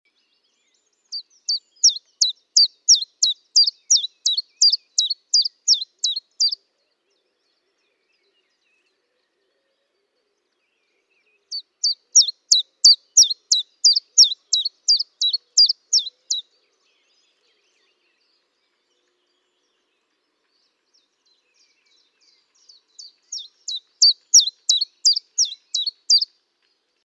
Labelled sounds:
Common Chiffchaff (Phylloscopus collybita)
- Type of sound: song
- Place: Ter Doest, Brugge, West-Vlaanderen, Belgium
- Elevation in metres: 0
- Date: 2017-04-04